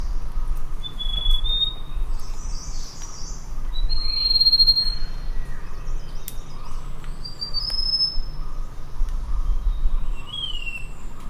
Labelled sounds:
Mountain Tailorbird (Phyllergates cucullatus)
- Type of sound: song
- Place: Doi Inthanon National Park, KM 37.5, Thailand
- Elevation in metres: 1700
- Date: 2015-01-07 08:00